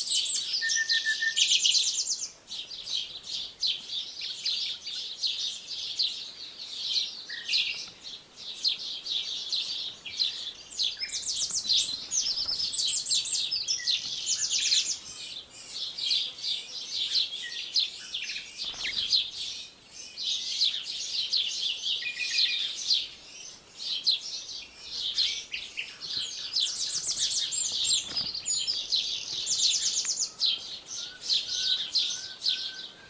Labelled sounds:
House Sparrow (Passer domesticus)